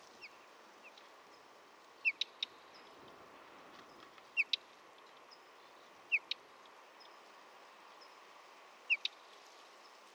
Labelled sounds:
Whinchat (Saxicola rubetra)
- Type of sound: alarm call, begging call, call
- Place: Koigi, Saaremaa Parish, Saare maakond, Estonia
- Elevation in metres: 10
- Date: 2020-07-10 14:00